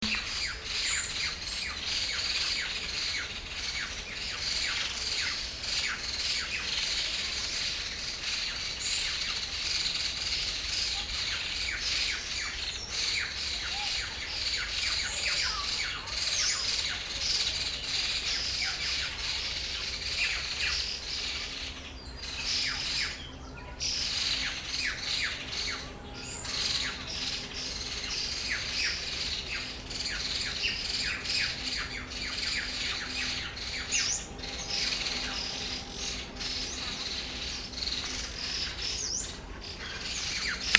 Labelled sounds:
Masked Laughingthrush (Pterorhinus perspicillatus)
- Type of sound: call
- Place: Nanchang. Southern end of Qianhu, China
- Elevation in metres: 40
- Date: 2015-04-11 15:00
- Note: Masked LT during the heat of day often congregate in a bush and all start making this discordant noise, this goes on for several minutes, during this time they are very still and difficult to observe. It is possible that white-browed may also be present